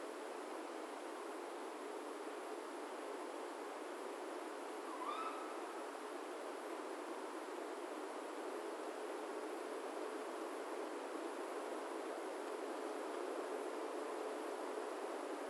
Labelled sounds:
Tawny Owl (Strix aluco)
- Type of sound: call